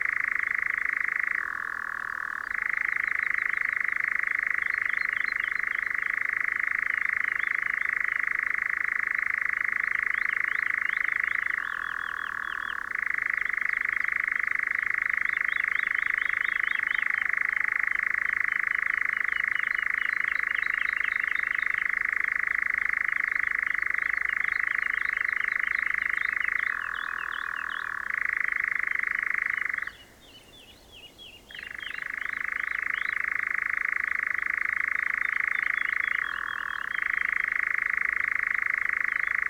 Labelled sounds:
European Nightjar (Caprimulgus europaeus)
- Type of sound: song